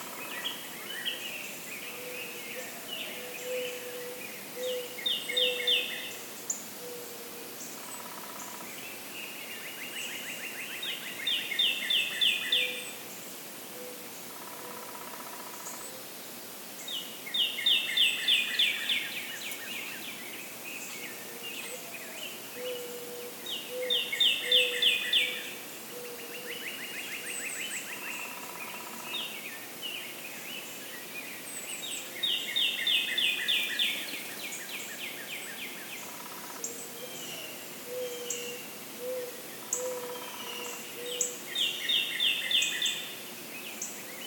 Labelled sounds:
Northern Cardinal (Cardinalis cardinalis)
- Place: Hendrix Habitat - Fairview, Williamson County, Tennessee, United States
- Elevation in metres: 260
- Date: 2021-05-15 06:00